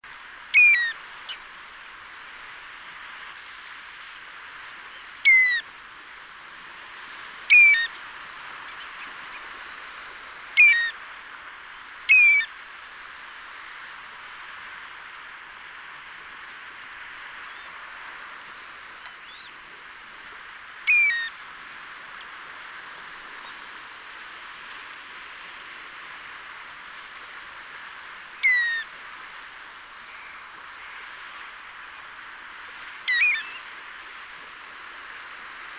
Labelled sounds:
Grey Plover (Pluvialis squatarola)
- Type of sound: call
- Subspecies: squatarola
- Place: Gmina Stegna, Nowy Dwór Gdański County, Pomeranian Voivodeship, Poland
- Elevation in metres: 0
- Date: 2015-09-20 14:00
- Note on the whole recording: Call with overtone and without - from the ground